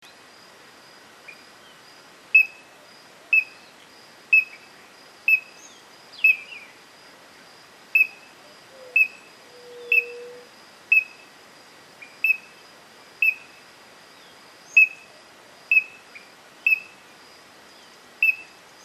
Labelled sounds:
Collared Crescentchest (Melanopareia torquata)
- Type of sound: song
- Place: Porto Estrela, Mato Grosso, Brazil
- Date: 2017-08-05 09:30